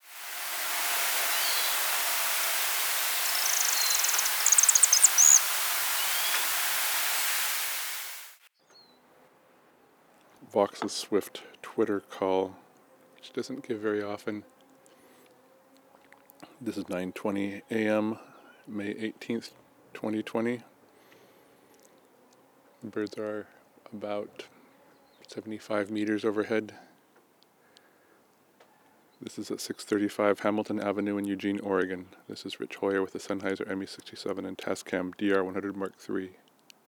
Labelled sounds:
Vaux's Swift (Chaetura vauxi)
- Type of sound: call, flight call
- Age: adult
- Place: Calliope Corner (Hoyer residence), United States
- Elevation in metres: 120
- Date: 2020-05-18 09:20